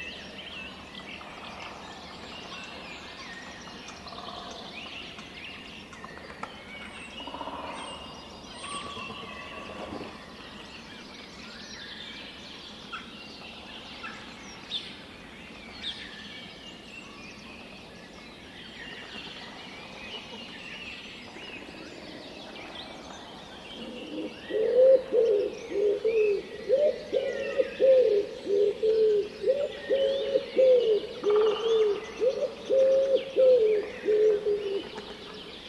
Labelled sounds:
Common Wood Pigeon (Columba palumbus)